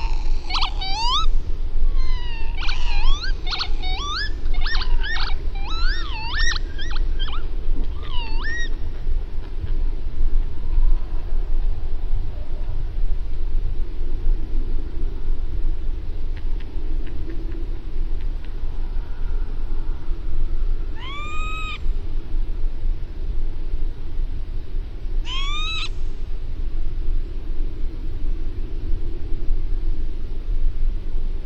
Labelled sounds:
Northern Lapwing (Vanellus vanellus)